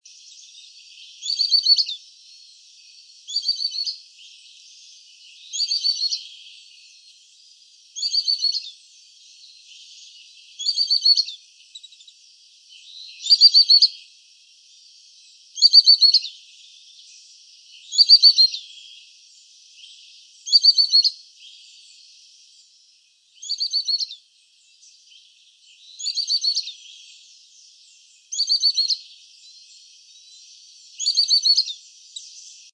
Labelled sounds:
Southern Beardless Tyrannulet (Camptostoma obsoletum)
- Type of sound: song
- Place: Inhotim, Brumadinho, Minas Gerais State, Brazil
- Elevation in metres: 780
- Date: 2007-10-07